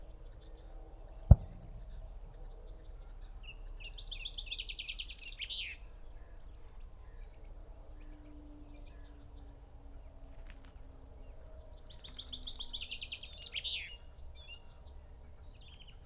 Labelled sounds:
Common Chaffinch (Fringilla coelebs)
- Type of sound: song
- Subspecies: coelebs
- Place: Ryedale District, (near Helperthorpe), North Yorkshire, England, United Kingdom
- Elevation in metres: 80
- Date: 2020-03-25 06:37